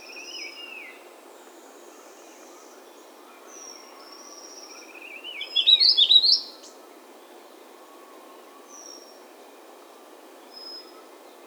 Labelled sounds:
Whistler's Warbler (Phylloscopus whistleri)
- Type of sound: song